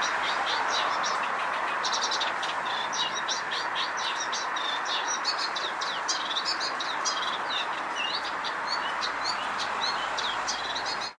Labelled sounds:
Eurasian Reed Warbler (Acrocephalus scirpaceus)
- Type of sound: song